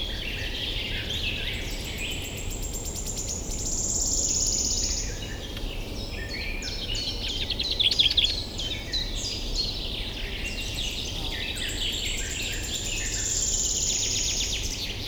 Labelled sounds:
Wood Warbler (Phylloscopus sibilatrix)
- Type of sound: song